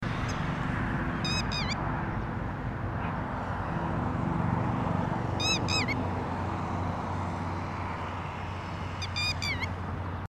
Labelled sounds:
Red-wattled Lapwing (Vanellus indicus)
- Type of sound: flight call
- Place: Dubai, Dubai, United Arab Emirates
- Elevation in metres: 0
- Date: 2021-11-16 09:30